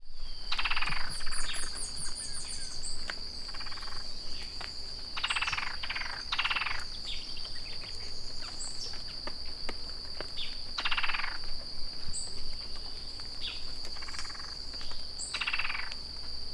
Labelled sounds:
Slaty Spinetail (Synallaxis brachyura)
- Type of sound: song
- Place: Vía a las Cascadas, Mindo, Pichincha, Ecuador
- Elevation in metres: 1300
- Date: 2023-11-18 06:37